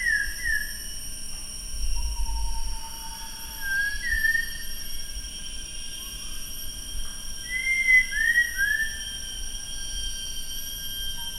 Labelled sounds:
Rufous-tailed Shama (Copsychus pyrropygus)
- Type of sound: song